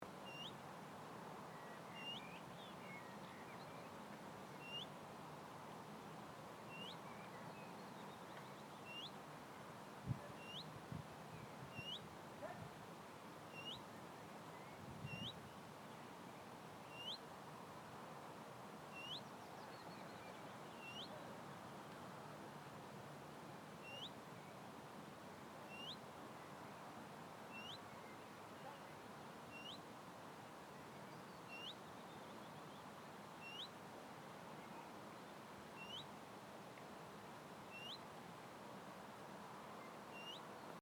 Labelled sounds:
Willow Warbler (Phylloscopus trochilus)
- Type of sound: call
- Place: Bergen, Bergen, Hordaland, Norway
- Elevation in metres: 0
- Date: 2019-06-23 12:30
- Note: Calls from adults carrying food (nest nearby)